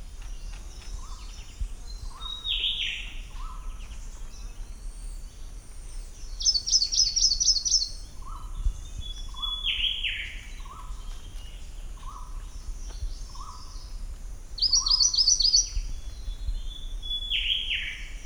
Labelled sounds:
White-spectacled Warbler (Phylloscopus intermedius)
- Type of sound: song
- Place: Trail to Mt Bidoup peak, Dalat, Vietnam
- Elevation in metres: 1600
- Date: 2017-03-19 08:00